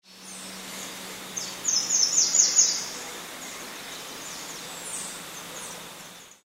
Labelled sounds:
Slate-throated Whitestart (Myioborus miniatus)
- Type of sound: song
- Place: PRN Barbas-Bremen // Circuito Turistico Sur Oriente, Pereira, Risaralda, Colombia
- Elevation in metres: 2000
- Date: 2019-02-12 07:00